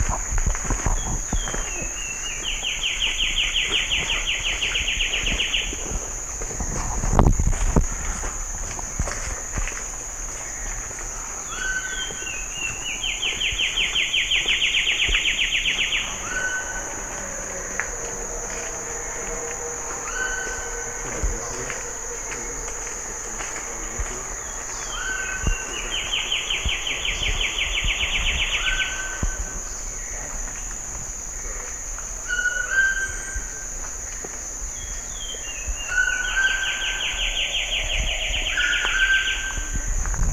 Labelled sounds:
Riverbank Warbler (Myiothlypis rivularis)
- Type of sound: song
- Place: La Barquilla de Fresa Lodge, Las Claritas, Bolivar, Venezuela
- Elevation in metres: 150
- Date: 1994-07-12